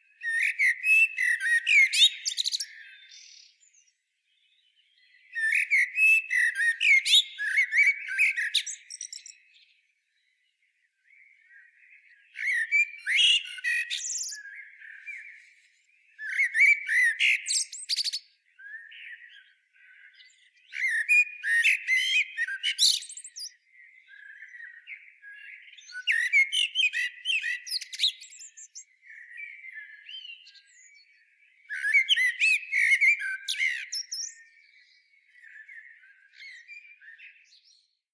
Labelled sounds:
Common Blackbird (Turdus merula)
- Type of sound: song